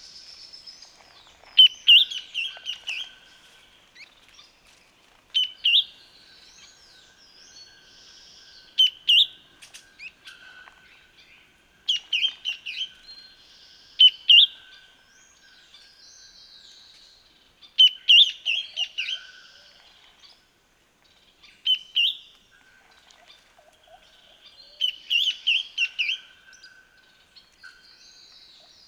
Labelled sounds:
Ferruginous Antbird (Drymophila ferruginea)
- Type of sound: song